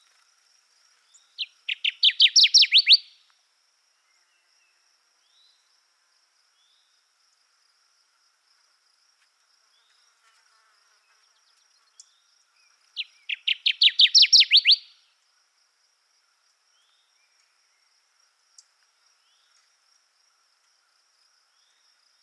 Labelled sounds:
Kirtland's Warbler (Setophaga kirtlandii)